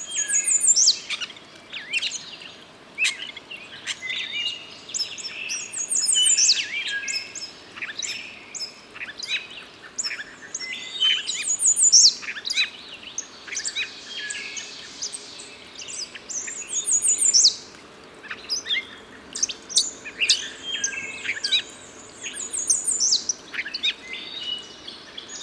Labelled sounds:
American Redstart (Setophaga ruticilla)
- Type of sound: song